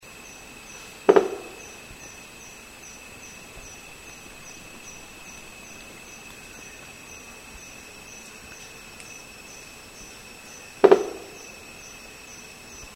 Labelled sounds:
Pale-billed Woodpecker (Campephilus guatemalensis)
- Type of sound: drum-natural interval
- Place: PN El Imposible, sector La Fincona, El Salvador
- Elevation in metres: 400
- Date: 2010-03-03 16:48